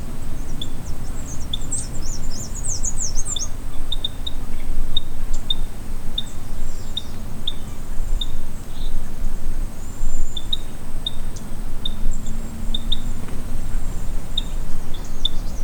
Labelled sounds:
Black-and-white Warbler (Mniotilta varia)
- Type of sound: song